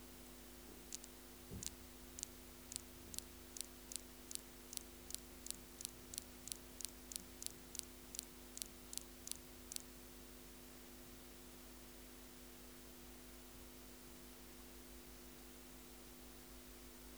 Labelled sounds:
Elegant Bright Bush-cricket (Poecilimon elegans)
- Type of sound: calling song